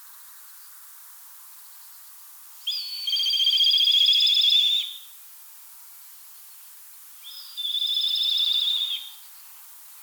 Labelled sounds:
Black Kite (Milvus migrans)